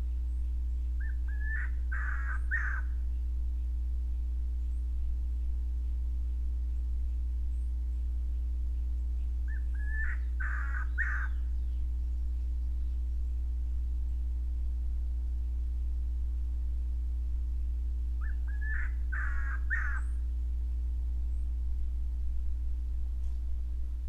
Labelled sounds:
Chestnut-crowned Antpitta (Grallaria ruficapilla)